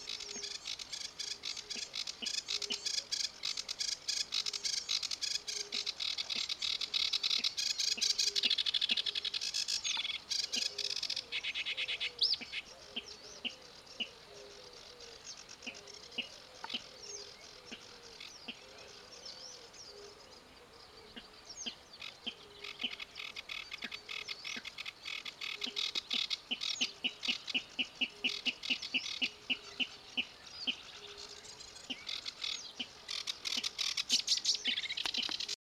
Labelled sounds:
Water Rail (Rallus aquaticus)
- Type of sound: song